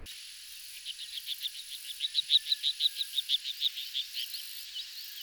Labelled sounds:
White-naped Swift (Streptoprocne semicollaris)
- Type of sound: flight call
- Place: Tacámbaro, Michoacán, Mexico
- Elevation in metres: 1300
- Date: 2020-07-11 16:00
- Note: wildtgronics mono amplified, tascam Dr05 a group of around 120 birds